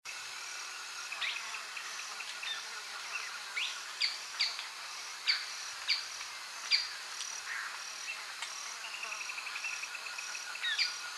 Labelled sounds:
White-flanked Antwren (Myrmotherula axillaris)
- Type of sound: call, song
- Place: Parque Estadual Chandless, Santa Rosa do Purus, Acre, Brazil
- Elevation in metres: 260
- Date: 2008-08-08 8:51
- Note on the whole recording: DCB 630-13e